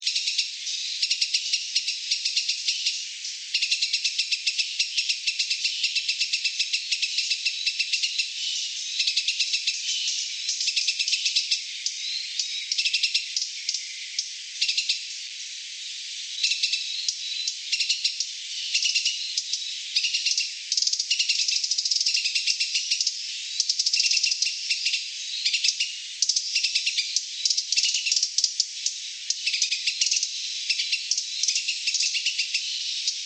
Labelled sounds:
Yellow-streaked Greenbul (Phyllastrephus flavostriatus)
- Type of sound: call
- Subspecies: uzungwensis
- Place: Ndundulu, Udzungwa Mts, Iringa Region, Tanzania
- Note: Warning call, also warning calls from olive sunbird